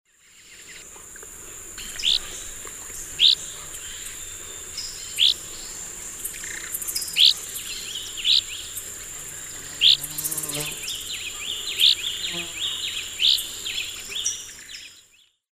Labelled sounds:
White-winged Swallow (Tachycineta albiventer)
- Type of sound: flight calls
- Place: Orellana: Laguna Añangu ('Napo Wildlife Center'), s-bank Río Napo, Ecuador
- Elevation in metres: 230